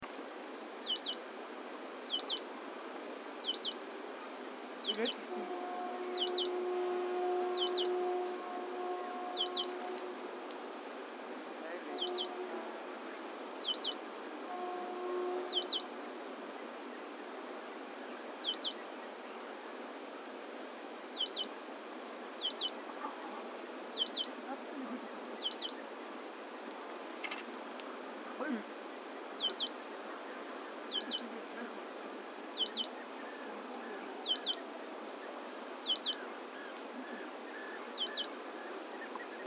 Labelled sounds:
White-crowned Penduline Tit (Remiz coronatus)
- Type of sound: song
- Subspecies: stoliczkae
- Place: UB Ponds (sewage works) Ulaanbaatar, Mongolia
- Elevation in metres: 1300
- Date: 2013-05-15 17:20